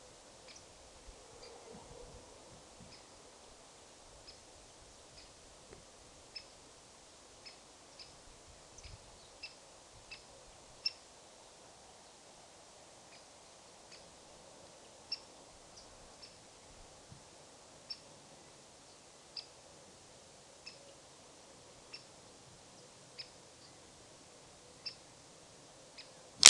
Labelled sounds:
Lesser Spotted Woodpecker (Dryobates minor)
- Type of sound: call
- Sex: male
- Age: adult
- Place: Monegros (near Villanueva de Sigena), Huesca, Aragon, Spain
- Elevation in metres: 190
- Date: 2023-02-11 09:00